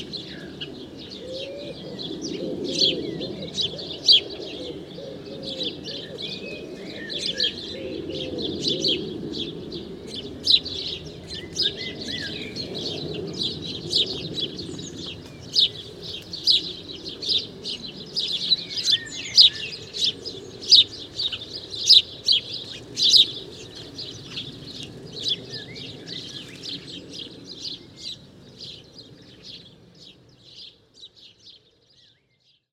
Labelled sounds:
House Sparrow (Passer domesticus)
- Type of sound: call